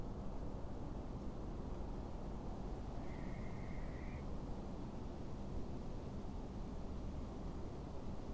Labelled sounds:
Western Barn Owl (Tyto alba)
- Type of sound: nocturnal flight call
- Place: Great Britain (near Huddersfield), West Yorkshire, England, United Kingdom
- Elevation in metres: 150
- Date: 2022-10-19 04:02